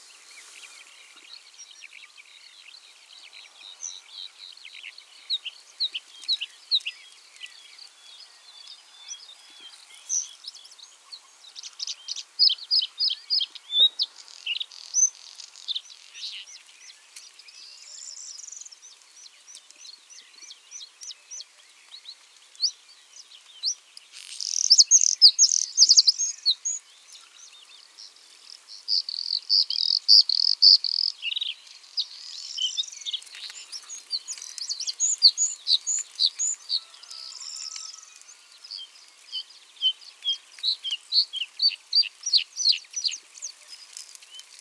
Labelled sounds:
Bluethroat (Luscinia svecica)
- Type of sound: song